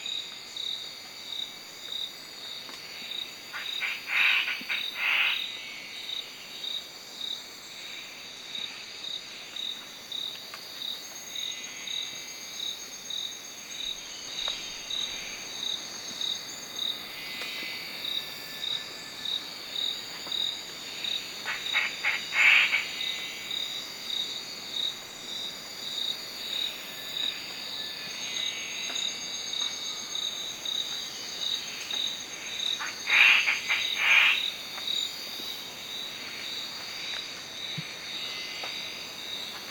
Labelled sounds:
Fluffy-backed Tit-Babbler (Macronus ptilosus)
- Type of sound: call